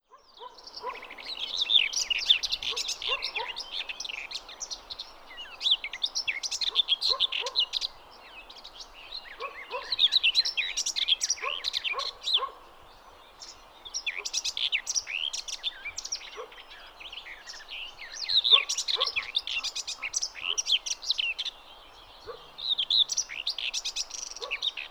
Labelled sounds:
Common Whitethroat (Curruca communis)
- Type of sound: song
- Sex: male
- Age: adult
- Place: Villablino, León, Castile and León, Spain
- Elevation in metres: 1000
- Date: 2023-05-15 07:37
- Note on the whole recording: The same male of the XC801416 file